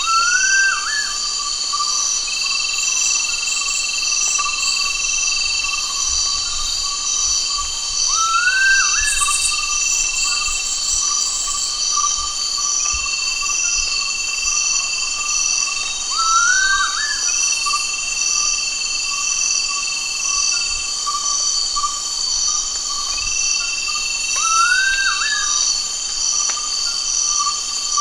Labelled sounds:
Gould's Frogmouth (Batrachostomus stellatus)
- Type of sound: song